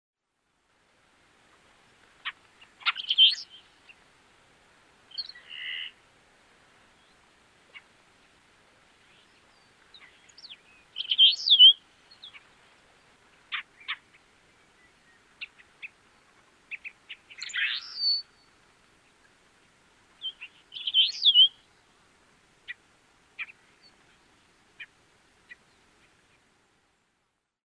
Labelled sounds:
Saffron-cowled Blackbird (Xanthopsar flavus)
- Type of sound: song
- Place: Estancia Las Cruces, Perdices, Entre Rios, Argentina
- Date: 2001-11-03